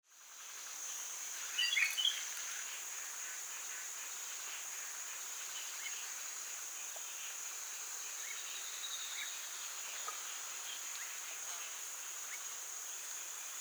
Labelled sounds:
Purple-headed Starling (Hylopsar purpureiceps)
- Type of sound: call
- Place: Sempaya, Semuliki National Park, Bundibugyo, Western Region, Uganda
- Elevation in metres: 700
- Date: 2015-03-08 11:01